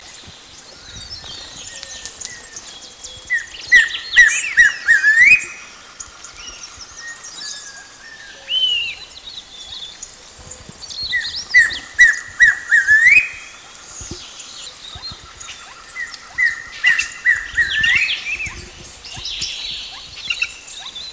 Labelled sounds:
Watkins's Antpitta (Grallaria watkinsi)
- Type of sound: song
- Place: Macara - Sozoranga, Loja 600 -, Ecuador
- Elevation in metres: 1200
- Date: 1993-12-22